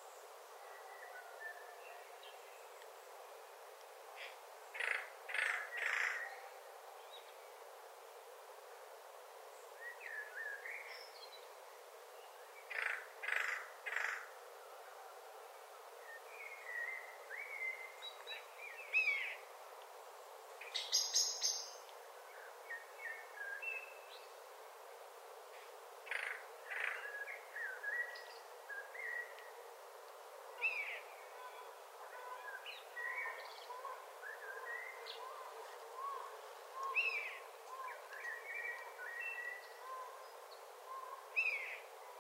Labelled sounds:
Eurasian Jay (Garrulus glandarius)